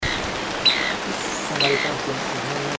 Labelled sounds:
Black-backed Tody-Flycatcher (Poecilotriccus pulchellus)
- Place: Peru Quitacalzones, Peru
- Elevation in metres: 750
- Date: 2008-08-03 09:00